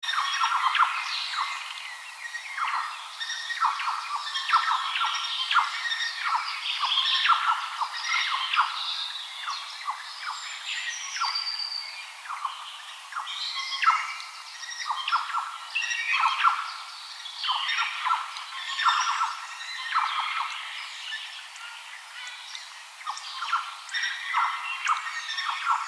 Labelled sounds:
Eurasian Jay (Garrulus glandarius)
- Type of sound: spring calls
- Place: Augsburg, Siebentischwald, (ObgaWe), Germany
- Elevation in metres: 491
- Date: 2012-03-24
- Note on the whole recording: There was about10 Eurasian Jays in a mixed forest with high range of conifer wood -- They make a lot of different noise and sounds now in early spring. This ID belongs to XC97477, XC97512 and XC97513 -- same birds